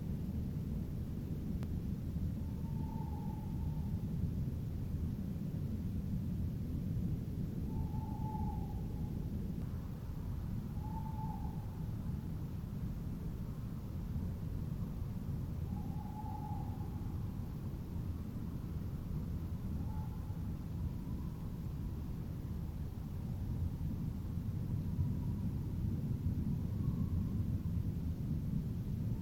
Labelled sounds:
Tawny Owl (Strix aluco)